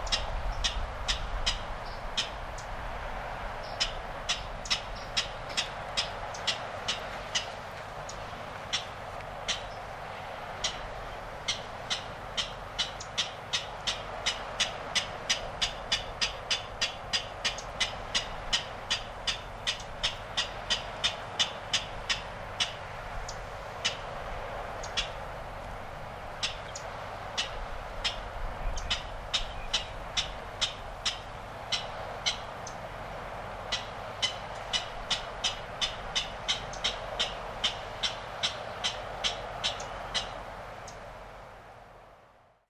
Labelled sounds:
Clapper Rail (Rallus crepitans)
- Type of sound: call